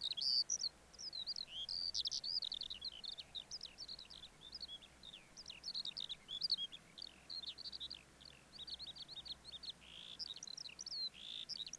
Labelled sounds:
Eurasian Skylark (Alauda arvensis)